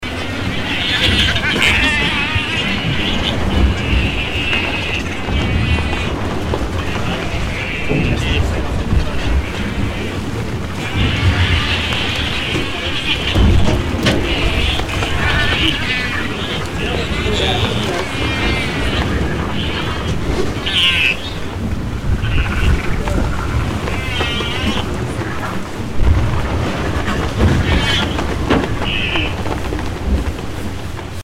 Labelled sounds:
Shy Albatross (Thalassarche cauta)
- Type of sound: call
- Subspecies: steadi
- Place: Stewart Island, Southland, New Zealand
- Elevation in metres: -20
- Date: 2018-02-02 12:00
- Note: Calls during pelagic trip